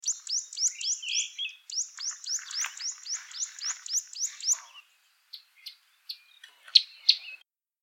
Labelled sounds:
Tawny-flanked Prinia (Prinia subflava)
- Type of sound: song
- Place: Wakkerstroom area, Kwazulu-Natal, South Africa
- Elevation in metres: 1800
- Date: 2018-12-22 09:27